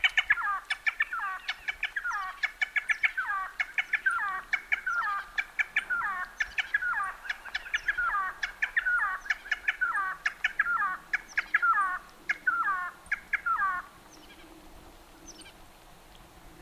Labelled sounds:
Mountain Quail (Oreortyx pictus)